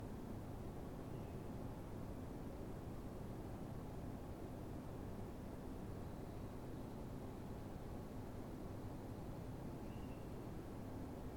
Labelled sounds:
European Golden Plover (Pluvialis apricaria)
- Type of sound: nocturnal flight call
- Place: Pont de l'Université (near Lyon), Rhône, Auvergne-Rhône-Alpes, France
- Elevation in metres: 170
- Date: 2022-11-23 03:30